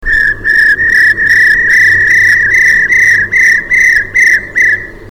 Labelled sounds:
Large Hawk-Cuckoo (Hierococcyx sparverioides)
- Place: Xialongmen National Forest Reserve, Beijing, China